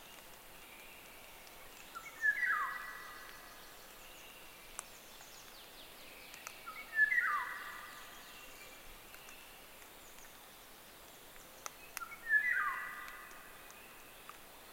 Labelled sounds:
Eurasian Golden Oriole (Oriolus oriolus)
- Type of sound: song